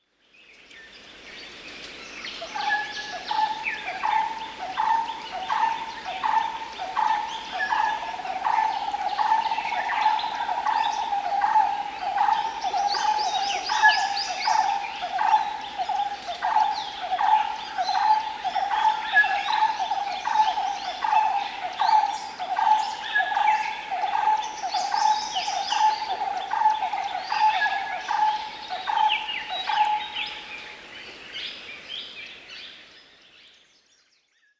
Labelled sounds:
Brown-headed Barbet (Psilopogon zeylanicus)
- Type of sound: song
- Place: Bardia National Park, Bheri, Mid-Western Region, Nepal
- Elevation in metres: 160
- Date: 2013-01-08 09:30